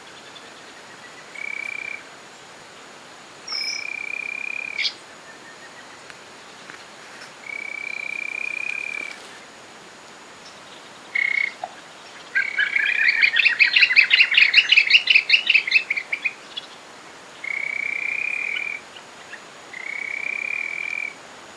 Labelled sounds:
Yellow Tyrannulet (Capsiempis flaveola)
- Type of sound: call, song
- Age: adult
- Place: Santa Rita do Novo Destino, Goiás, Chácara Jayrson, Brazil
- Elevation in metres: 500
- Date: 2022-04-21 7:16